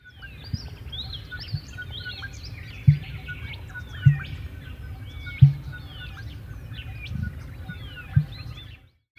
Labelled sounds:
Emu (Dromaius novaehollandiae)
- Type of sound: call, drumming
- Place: Euabalong, New South Wales, Australia
- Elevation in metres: 170
- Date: 2013-10-10 08:00
- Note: Low frequency non-vocal drum notes